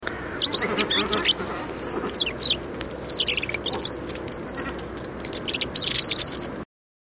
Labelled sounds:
Great Cormorant (Phalacrocorax carbo)
- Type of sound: call, song
- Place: Meyzieu, Rhône, Auvergne-Rhône-Alpes, France
- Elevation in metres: 190
- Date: 2018-02-14 10:00